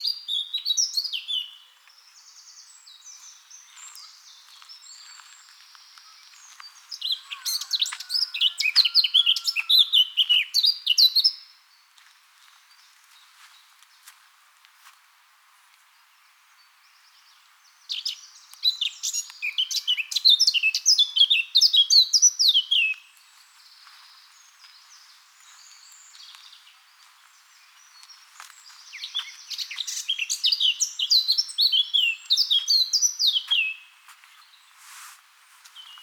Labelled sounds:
Eurasian Blackcap (Sylvia atricapilla)
- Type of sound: song
- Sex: male
- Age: adult
- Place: Affligem, Vlaams-Brabant, Vlaanderen, Belgium
- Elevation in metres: 30
- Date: 2020-05-09 15:00